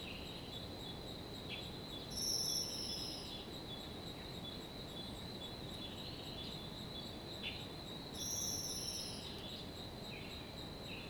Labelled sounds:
Melanesian Thicketbird (Cincloramphus whitneyi)
- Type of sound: song